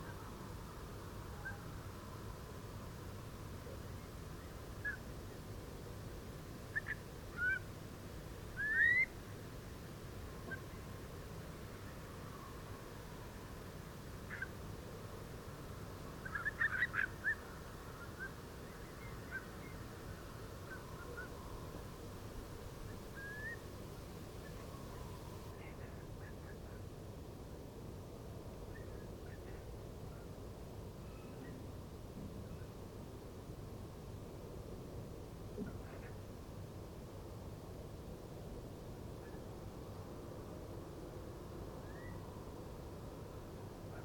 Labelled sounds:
Eurasian Curlew (Numenius arquata)
- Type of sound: flight call, nocturnal flight call
- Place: Arrondissement de Caen (near Feuguerolles-Bully), Calvados, Normandie, France
- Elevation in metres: 60
- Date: 2022-04-03 23:38